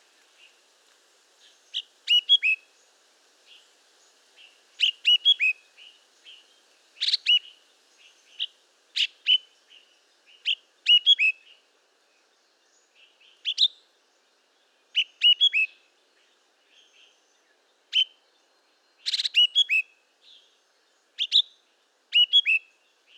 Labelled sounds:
Chestnut Bulbul (Hemixos castanonotus)
- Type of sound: song